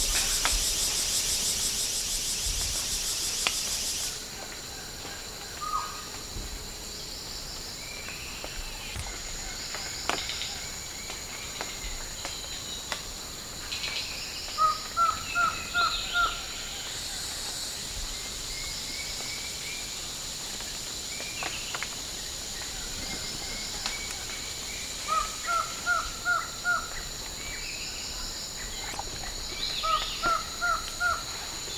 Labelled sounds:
White-shouldered Antshrike (Thamnophilus aethiops)